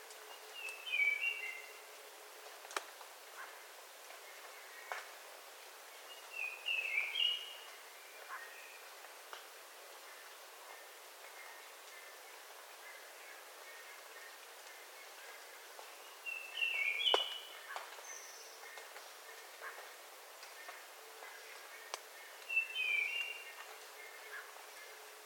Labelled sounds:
Olive-flanked Ground Robin (Cossypha anomala)
- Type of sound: song
- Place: Dibililo camp, Mafwemiro forest, Mpwapwa, Dodoma Region, Tanzania
- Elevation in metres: 1972
- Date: 2019-06-24 07:25
- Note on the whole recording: High pass applied using Audacity. Also, have cut away species